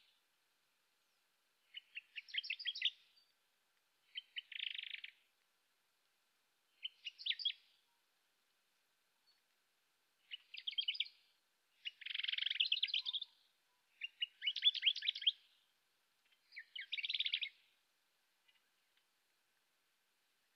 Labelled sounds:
Radde's Warbler (Phylloscopus schwarzi)
- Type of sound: song